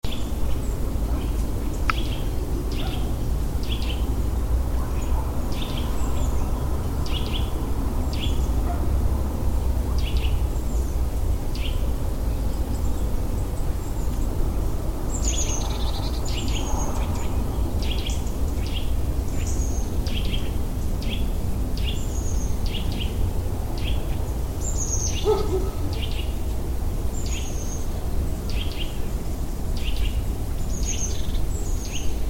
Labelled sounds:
Eurasian Nuthatch (Sitta europaea)
- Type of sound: call
- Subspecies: cisalpina
- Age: adult
- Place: Casalalta, Provincia di Perugia, Umbria, Italy
- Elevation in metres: 300
- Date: 2020-01-11 11:00
- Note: There were two individuals calling from nearby sites. Background sounds include a barking dog